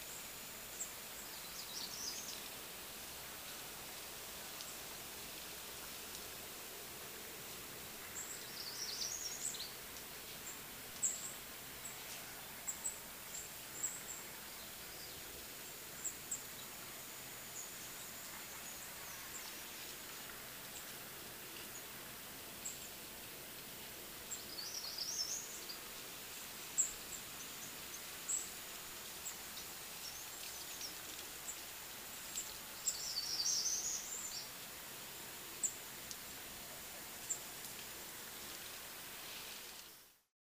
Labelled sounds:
Cape May Warbler (Setophaga tigrina)
- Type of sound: call